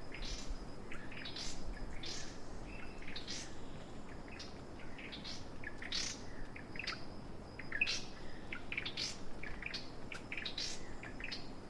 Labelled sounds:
Grey-breasted Wood Wren (Henicorhina leucophrys)
- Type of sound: call